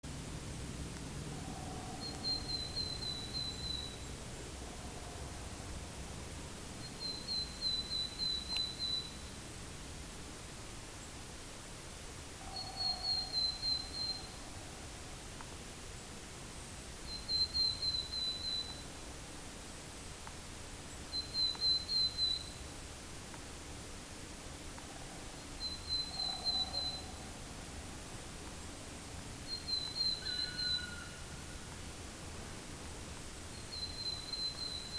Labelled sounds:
Willow Tit (Poecile montanus)
- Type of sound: song
- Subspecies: borealis
- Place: Kilemarskiy rayon, Respublika Mariy El, Russian Federation
- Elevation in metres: 90
- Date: 2016-04-02 06:30